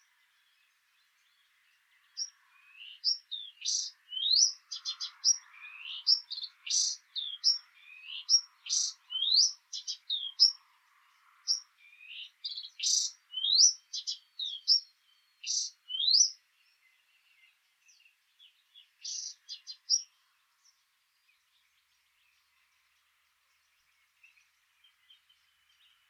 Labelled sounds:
Blyth's Reed Warbler (Acrocephalus dumetorum)
- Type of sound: song